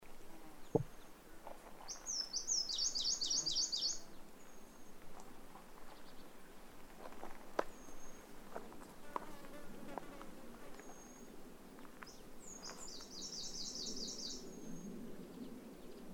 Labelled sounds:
Claudia's Leaf Warbler (Phylloscopus claudiae)
- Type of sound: song
- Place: Anjiagou Village, Taiyuan, Shanxi, China
- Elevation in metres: 1500
- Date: 2022-06-12 16:30